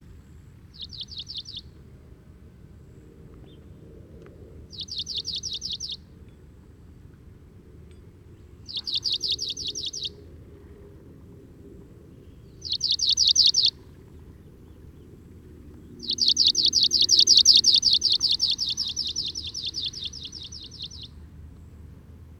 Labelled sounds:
Richard's Pipit (Anthus richardi)
- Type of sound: song
- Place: Tai Mo Shan, Tsuen Wan District, New Territories, Hong Kong SAR, China
- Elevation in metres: 600
- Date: 2014-04-17 09:20
- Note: Last part given in song flight. Unfortunately missed the first three strophes of the song, which were shorter (3-4 syllables), thus strophes grew gradually in length before climaxing with long part given in flight